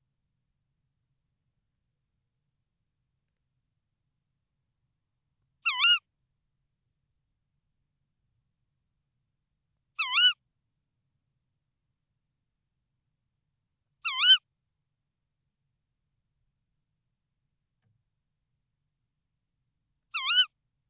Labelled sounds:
Tawny Owl (Strix aluco)